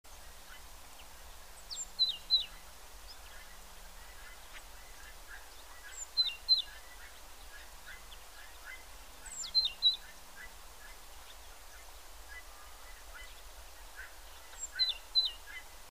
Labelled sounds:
Great Tit (Parus major)
- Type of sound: call
- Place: espartinas, sevilla, andalucía, Spain
- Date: 2017-01-13